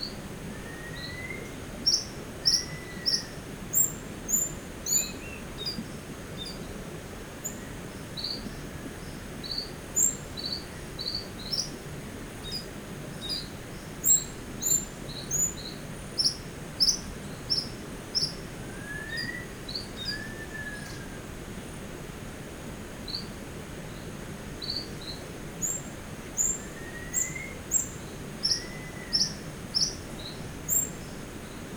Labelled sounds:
Scaly-breasted Hummingbird (Phaeochroa cuvierii)
- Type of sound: song